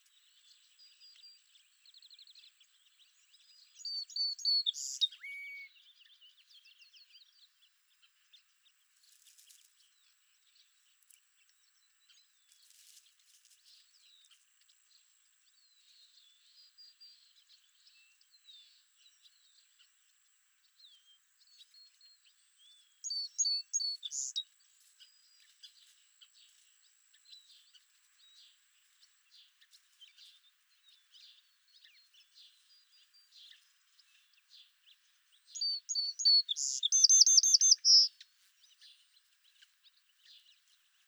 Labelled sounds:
Song Sparrow (Melospiza melodia)
- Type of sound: song